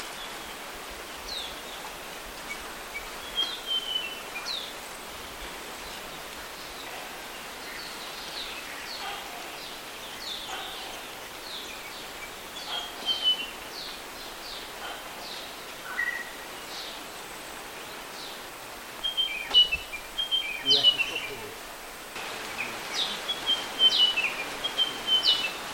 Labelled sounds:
Northern Fantail (Rhipidura rufiventris)
- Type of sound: song
- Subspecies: hoedti
- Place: Leti Moa Lakor, Maluku Barat Daya, Maluku, Indonesia
- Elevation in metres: 90
- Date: 2014-10-14 15:00